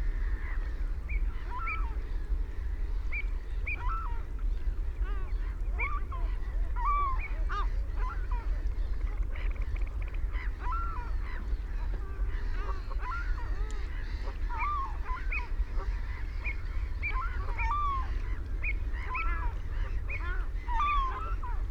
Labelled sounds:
Black-headed Gull (Chroicocephalus ridibundus)